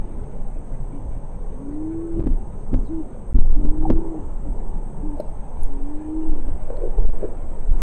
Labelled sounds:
Ruddy Quail-Dove (Geotrygon montana)
- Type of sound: song
- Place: Roura, Montagne des Chevaux, French Guiana
- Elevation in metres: 110
- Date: 2018-11-04 17:00